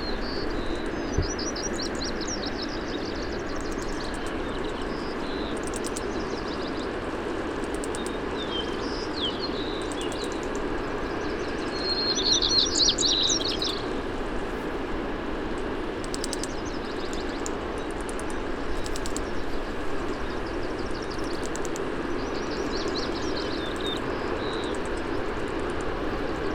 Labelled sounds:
Lazuli Bunting (Passerina amoena)
- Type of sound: song